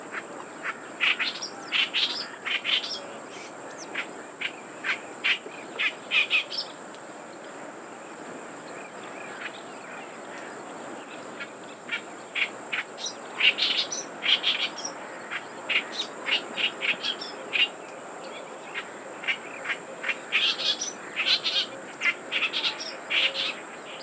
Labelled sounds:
Clamorous Reed Warbler (Acrocephalus stentoreus)
- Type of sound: song
- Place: East Khwar, Salalah, Oman
- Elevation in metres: 0
- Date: 2021-11-07 07:00